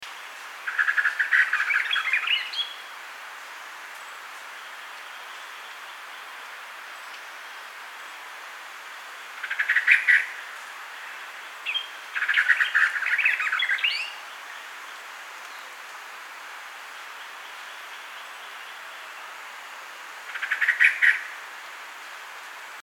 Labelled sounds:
Little Greenbul (Eurillas virens)
- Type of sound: call
- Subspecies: zombensis
- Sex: male
- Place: Amani Forest Reserve, Road to Amani from Muheza, Tanga Region, Tanzania
- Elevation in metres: 420
- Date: 2017-10-18 09:39